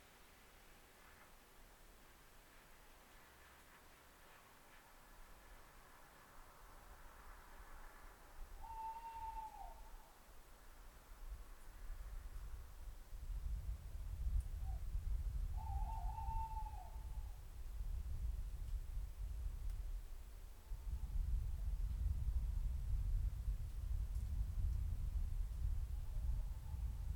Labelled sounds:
Tawny Owl (Strix aluco)
- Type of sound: song
- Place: Gmina Milicz (near Wrocławice), milicki, Dolnośląskie, Poland
- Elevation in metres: 110
- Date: 2022-01-24 19:56